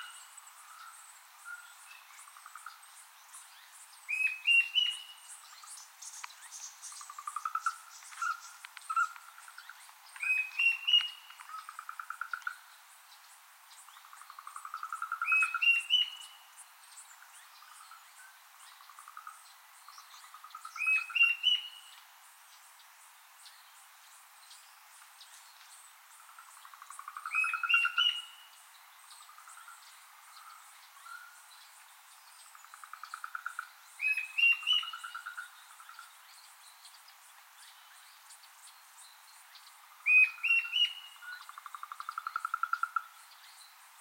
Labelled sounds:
Brown-banded Antpitta (Grallaria milleri)
- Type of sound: song